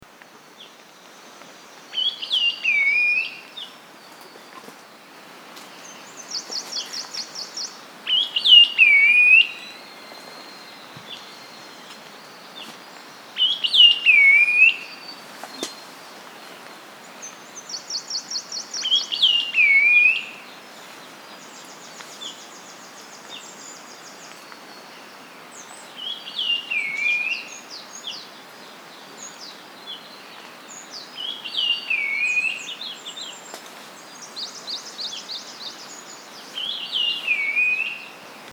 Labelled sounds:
Black-faced Laughingthrush (Trochalopteron affine)
- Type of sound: song
- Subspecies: muliense
- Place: Longcanggou, Yingjing, Sichuan, China
- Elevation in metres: 2300
- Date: 2013-05-25 13:21
- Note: Singing in dense bushes and seen very briefly. [The subspecies is probably muliense, but I am not sure about the distribution so it may be oustaleti]